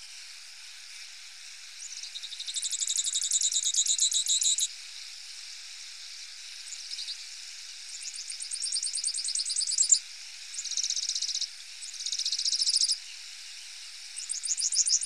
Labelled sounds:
Grassland Yellow Finch (Sicalis luteola)
- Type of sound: song